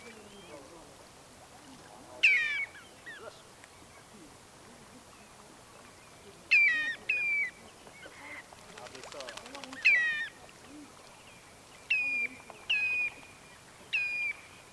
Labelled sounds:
Common Redshank (Tringa totanus)
- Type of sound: call
- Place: Charron, Charente-Maritime, Nouvelle-Aquitaine, France
- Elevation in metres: 0
- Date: 2021-10-27 16:30